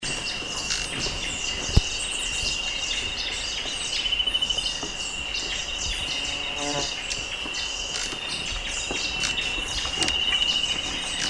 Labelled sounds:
Crowned Woodnymph (Thalurania colombica)
- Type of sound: song
- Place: above RNA El Dorado, Sierra de Santa Marta, Magdalena, Colombia
- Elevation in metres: 2600
- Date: 2013-09-11 12:00